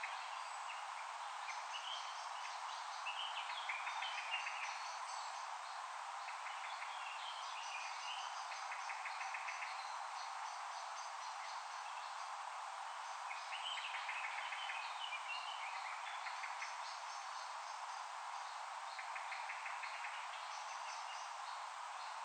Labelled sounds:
Eurasian Blackcap (Sylvia atricapilla)
- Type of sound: alarm call